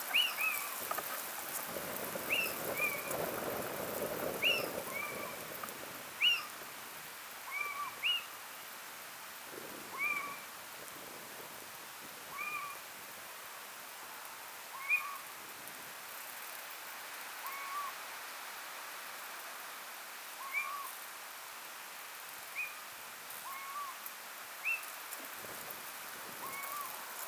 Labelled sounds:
Little Owl (Athene noctua)